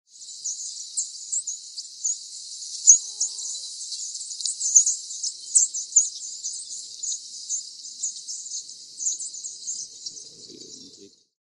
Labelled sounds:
Yellow-crowned Bishop (Euplectes afer)
- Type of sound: call
- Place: Zaagkuildrift road to Kgomo-Kgomo, Gauteng, South Africa
- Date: 2013-02-02 11:00